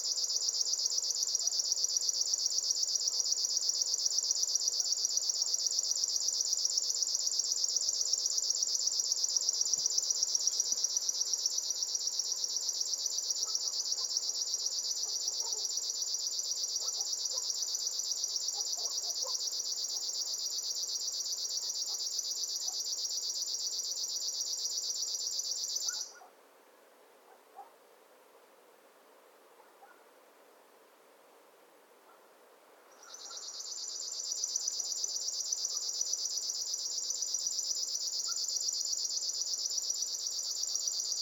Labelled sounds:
River Warbler (Locustella fluviatilis)
- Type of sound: song